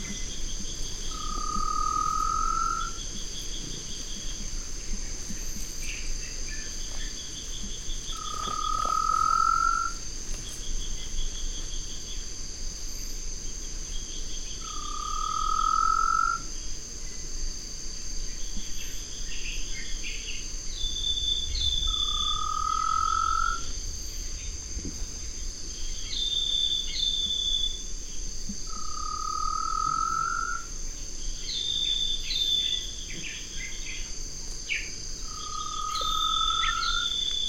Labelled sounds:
Grauer's Warbler (Graueria vittata)
- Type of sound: song
- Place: Ruhija, Bwindi Impenetrable Forest, Kisoro, Western Region, Uganda
- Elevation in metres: 2400
- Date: 2020-03-03 17:00